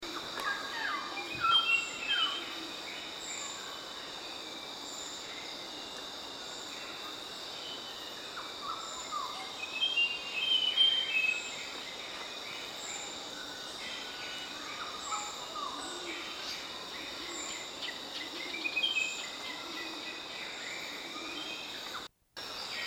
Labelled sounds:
Northern Fantail (Rhipidura rufiventris)
- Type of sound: song
- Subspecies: gularis
- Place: Lae, Morobe Province, Papua New Guinea
- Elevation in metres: 20
- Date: 1996-08-16 06:00
- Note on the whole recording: First cut natural, rest after playback. Reference: NG5: 58:30-58:50